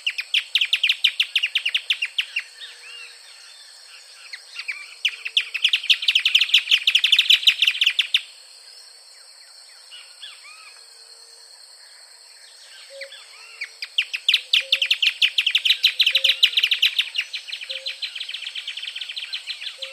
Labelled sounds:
Band-tailed Hornero (Furnarius figulus)